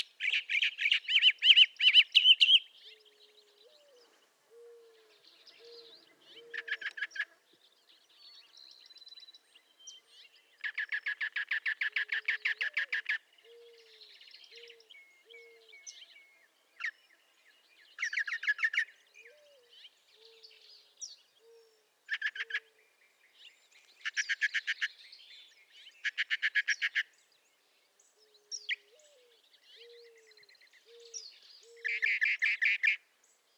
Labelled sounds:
Northern Mockingbird (Mimus polyglottos)